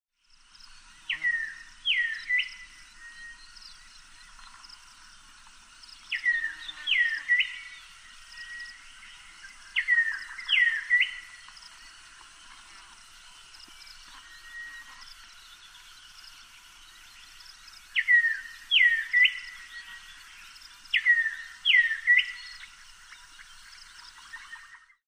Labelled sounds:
African Emerald Cuckoo (Chrysococcyx cupreus)